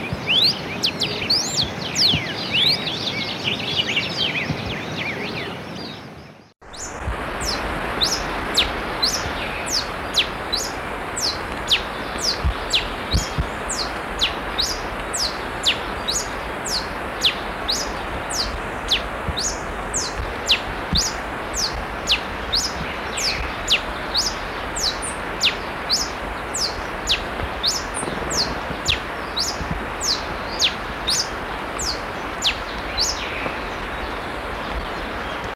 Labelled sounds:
Rusty-browed Warbling Finch (Microspingus erythrophrys)
- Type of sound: song